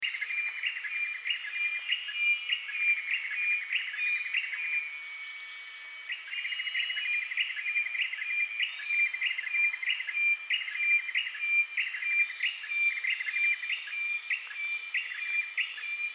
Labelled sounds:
Rufous-tailed Tailorbird (Orthotomus sericeus)
- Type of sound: song
- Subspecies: hesperius
- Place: Johor, Panti Forest Reserve, Bunker Trail, c.1km, Malaysia
- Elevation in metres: 30
- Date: 2013-03-23 08:18